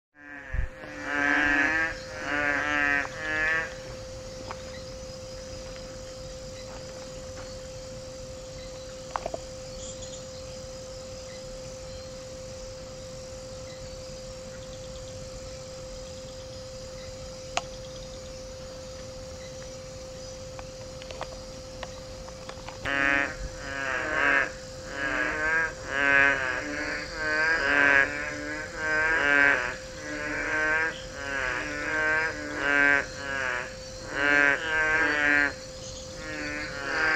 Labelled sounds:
Surinam Goldeneye Tree Frog (Trachycephalus coriaceus)
- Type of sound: kilometer south of Tena ?
- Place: Napo, 15 kilometer south of Tena, Ecuador
- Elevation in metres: 15
- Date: 1983-04-17 19:00
- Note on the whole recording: ID by Hoogmoed: Phrynohyas coriacea?